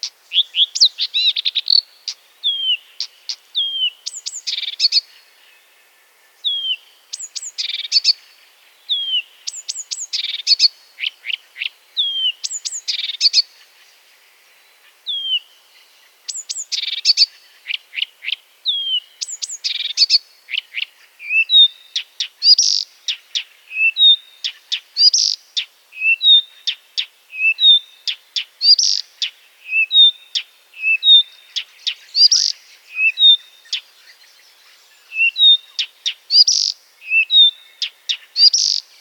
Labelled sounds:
Blyth's Reed Warbler (Acrocephalus dumetorum)
- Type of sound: song